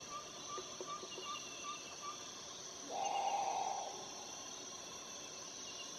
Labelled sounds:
Great Potoo (Nyctibius grandis)
- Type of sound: song
- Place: Finca San Carlos, Vereda Peneya, Puerto Asís, Putumayo, Colombia
- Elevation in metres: 280
- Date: 2018-06-12 05:30